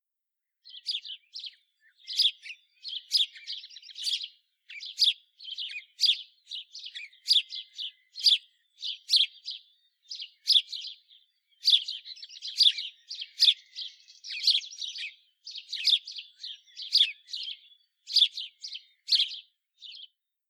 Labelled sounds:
House Sparrow (Passer domesticus)
- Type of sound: song
- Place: Neuve-Église, Bas-Rhin, Alsace, France
- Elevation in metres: 320
- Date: 2016-05-05 05:47